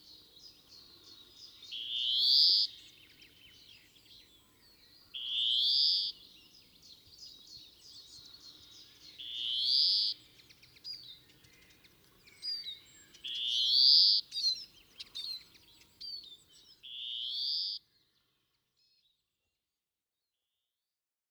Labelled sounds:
European Greenfinch (Chloris chloris)
- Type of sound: song